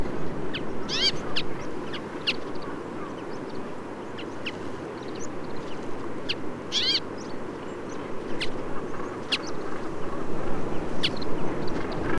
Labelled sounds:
Brambling (Fringilla montifringilla)